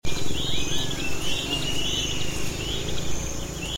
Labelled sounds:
Rufous-tailed Jacamar (Galbula ruficauda)
- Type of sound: song
- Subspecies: rufoviridis
- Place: Paragominas, PA, Brazil, Bacia 152
- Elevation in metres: 152
- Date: 2010-10-31 06:23